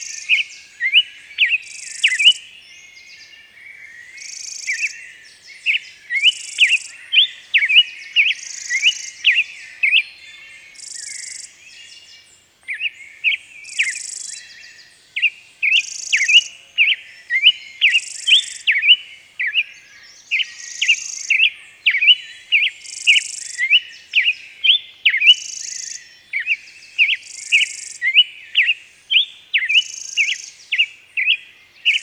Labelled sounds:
Hepatic Tanager (Piranga hepatica)
- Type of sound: song